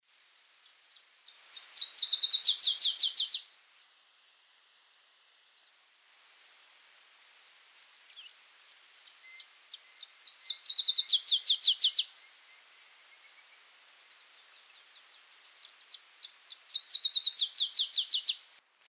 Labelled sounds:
Black-crested Warbler (Myiothlypis nigrocristata)
- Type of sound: song
- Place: Quebrada Honda (arriba), Zamora-Chinchipe, Ecuador
- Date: 1998-04-22